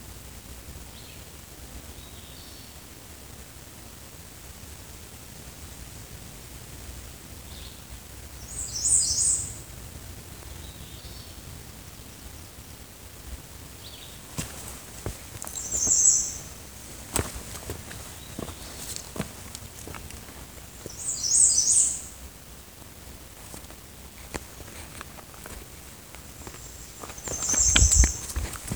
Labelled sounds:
American Redstart (Setophaga ruticilla)
- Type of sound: song